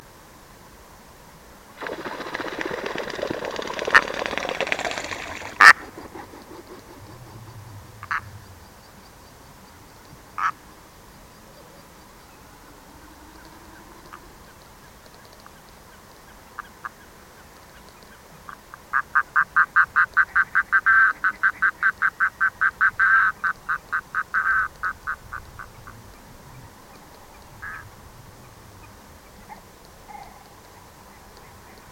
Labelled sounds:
Red-throated Loon (Gavia stellata)
- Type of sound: call, flight call
- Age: adult
- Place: Slettnes wetland, Karlsøy, Troms, Norway
- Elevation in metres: 20
- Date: 2019-05-19 04:00
- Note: Wetland area